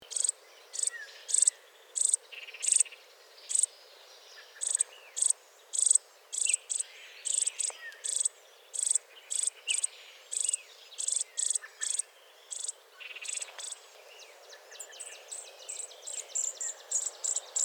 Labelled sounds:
Chipping Sparrow (Spizella passerina)
- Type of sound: begging call
- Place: near Rocksprings, Edwards Co., Texas, United States
- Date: 2009-05-29 16:20